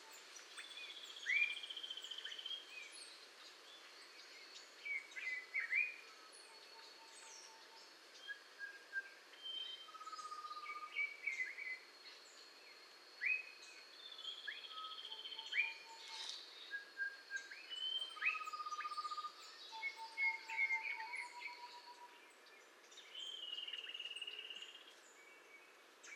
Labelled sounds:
Rufous-and-white Wren (Thryophilus rufalbus)
- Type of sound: song